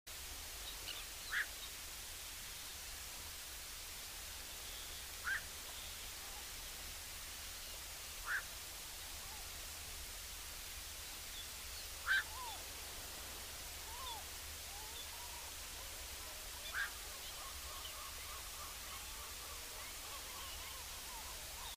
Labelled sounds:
Black-crowned Night Heron (Nycticorax nycticorax)
- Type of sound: flight call
- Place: salinas de bonanza, sanlúcar de barrameda, cádiz, andalucía, Spain
- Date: 2016-08-07
- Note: Grabado en una zona de cristalizadores de salinas mediante audiotrampeo